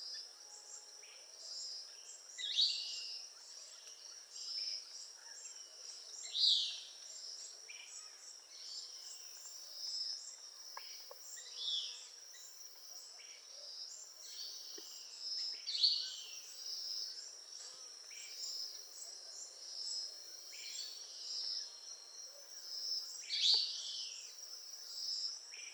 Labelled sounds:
Thick-billed Kingbird (Tyrannus crassirostris)
- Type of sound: call